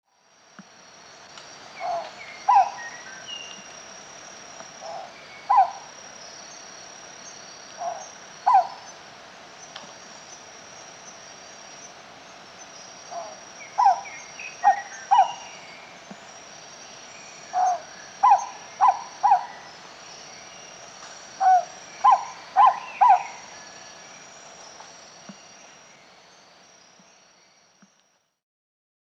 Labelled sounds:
Luzon Hawk-Owl (Ninox philippensis)
- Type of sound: call
- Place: Angat, Luzon, Philippines